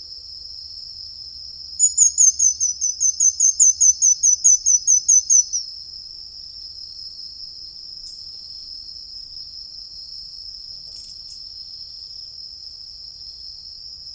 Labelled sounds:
Pin-tailed Manakin (Ilicura militaris)
- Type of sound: song